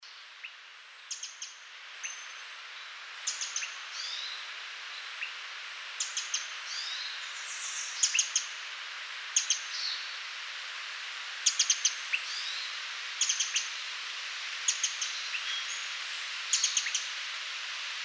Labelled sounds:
Swainson's Thrush (Catharus ustulatus)
- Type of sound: call
- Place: Clements Lake, near Stewart, British Columbia, Canada
- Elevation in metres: 100
- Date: 2014-06-24 15:44
- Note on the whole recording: two birds present, in response to fuss-scold recording, one seen was rather rusty on tail but more olive to the back (no, not a Hermit!), not sure of subspecies status or relation to hybrid zone here; calls at times sound more like ustulatus, others in between (UAM specimens from Hyder listed as swainsoni)